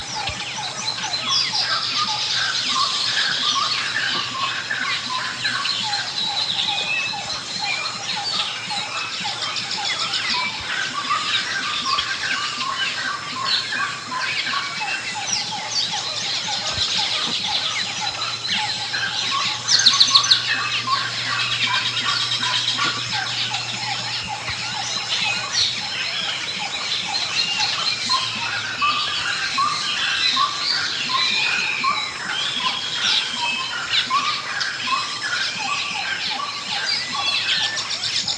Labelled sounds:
Grey-cowled Wood Rail (Aramides cajaneus)
- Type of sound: song
- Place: Finca Vuelta Larga, Sucre, Venezuela
- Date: 2003-07-28 18:00
- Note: ID certainty 100%. (Archiv. tape 173 side A track 15 seq. A)